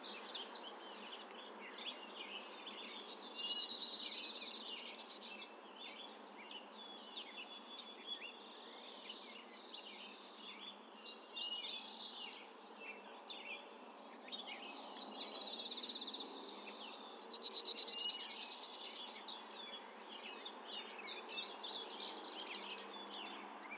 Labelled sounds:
Prairie Warbler (Setophaga discolor)
- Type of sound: song